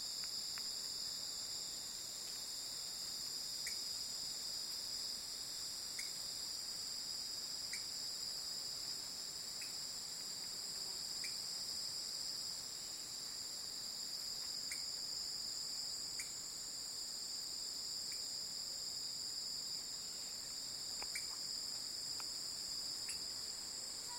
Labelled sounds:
Helmeted Pygmy Tyrant (Lophotriccus galeatus)
- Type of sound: song